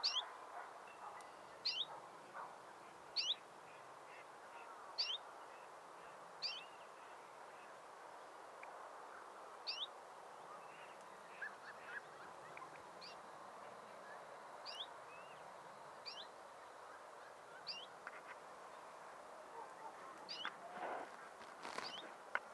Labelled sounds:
Common Chiffchaff (Phylloscopus collybita)
- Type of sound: call